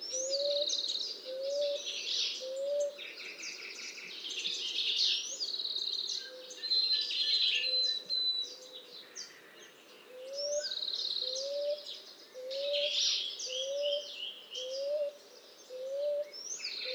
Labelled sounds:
Common Ground Dove (Columbina passerina)
- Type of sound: song